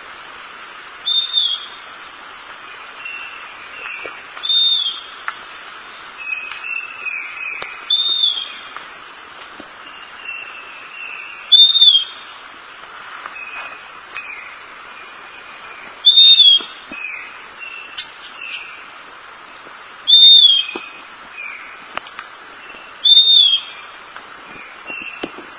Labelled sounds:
Tawny-faced Gnatwren (Microbates cinereiventris)
- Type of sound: song